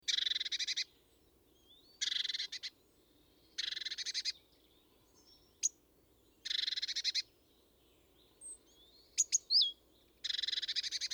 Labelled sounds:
Great Tit (Parus major)
- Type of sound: imitation, song
- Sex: male
- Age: adult
- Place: Stange, Hedmark, Norway
- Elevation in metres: 150
- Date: 2022-05-01 15:35
- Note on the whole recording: This Great Tit might be trying to imitate a Common Linnet? but of course having its own limits to be that advanced